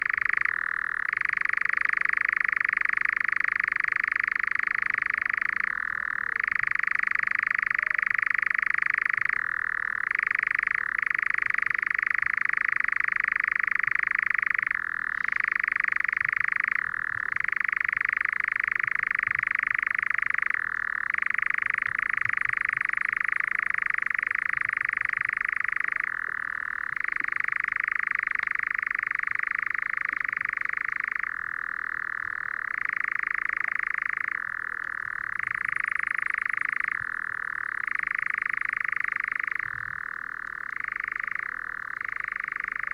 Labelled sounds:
European Nightjar (Caprimulgus europaeus)
- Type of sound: song
- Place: Arrondissement de Lorient (near Locmariaquer), Morbihan, Bretagne, France
- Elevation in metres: 10
- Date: 2021-07-21 02:00
- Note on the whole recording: Dodotronic stereo parabolic mic & Tascam DR05x - wing clapping at 01:45